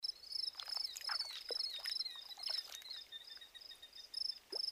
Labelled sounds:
Killdeer (Charadrius vociferus)
- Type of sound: call, song
- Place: Hatton, Adams County, Washington, United States
- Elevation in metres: 300
- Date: 2016-06-09 18:00
- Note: Other species present throughout longer source recording: Red-winged Blackbird, Western Meadowlark, Barn Swallow, California Quail